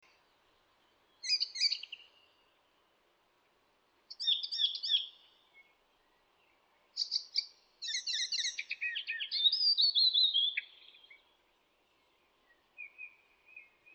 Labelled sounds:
Icterine Warbler (Hippolais icterina)
- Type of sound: song
- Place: Elverum, Hedmark, Norway
- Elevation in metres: 200
- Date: 2013-06-29 17:00
- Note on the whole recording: Response from whistling and a triggering response from the sylvia borin